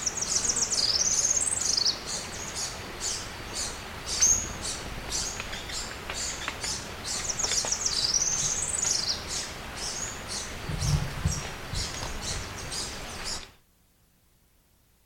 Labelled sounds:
Three-striped Warbler (Basileuterus tristriatus)